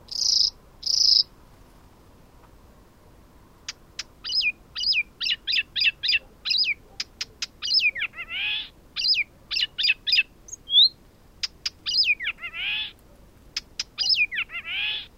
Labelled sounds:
Blyth's Reed Warbler (Acrocephalus dumetorum)
- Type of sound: song